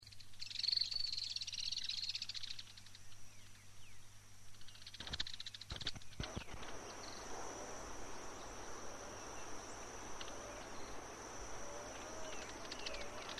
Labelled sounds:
Necklaced Spinetail (Synallaxis stictothorax)
- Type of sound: call, song
- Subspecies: chinchipensis
- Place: between Jaen and San Ignacio, Peru
- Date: 2006-07-03 09:00
- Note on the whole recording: This taxon is more usually called Chinchipe Spinetail